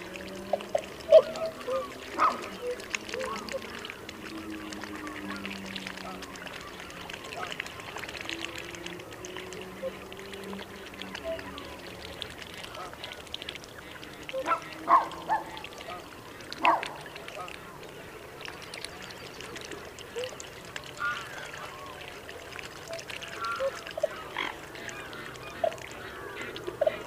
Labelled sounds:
Tundra Swan (Cygnus columbianus)
- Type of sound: call